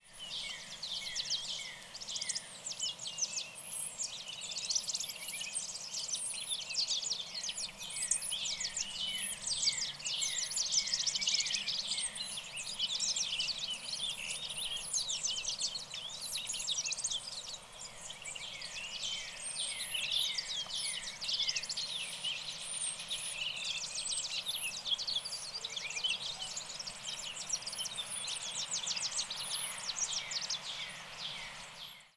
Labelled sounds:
Chipping Sparrow (Spizella passerina)
- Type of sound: subsong
- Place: Lower Moreland (near Bryn Athyn), Montgomery County, Pennsylvania, United States
- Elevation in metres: 60
- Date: 2024-04-04 09:19
- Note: several birds, plastic song